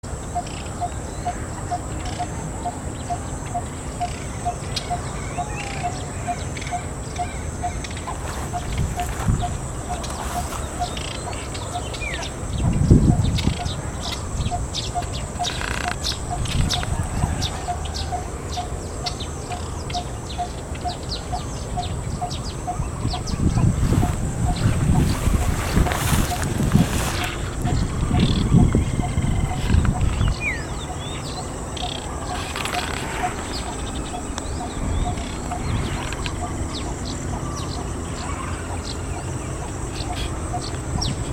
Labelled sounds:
Coppersmith Barbet (Psilopogon haemacephalus)
- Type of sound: song
- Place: Tambon Nong Kae, Amphoe Hua Hin, Chang Wat Prachuap Khiri Khan, Thailand
- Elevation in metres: 20
- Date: 2016-01-24 09:00